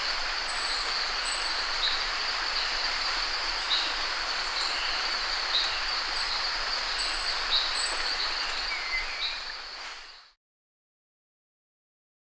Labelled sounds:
Sierra Madre Ground Warbler (Robsonius thompsoni)
- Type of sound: song